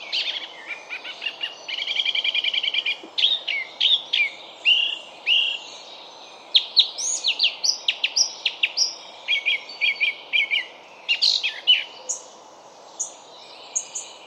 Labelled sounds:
Song Thrush (Turdus philomelos)
- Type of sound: song